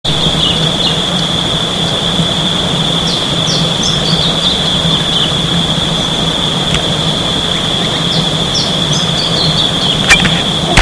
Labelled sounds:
Southern Yellowthroat (Geothlypis velata)
- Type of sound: song
- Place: Viçosa, Minas Gerais, Brazil
- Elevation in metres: 800
- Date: 2011-05-29 08:00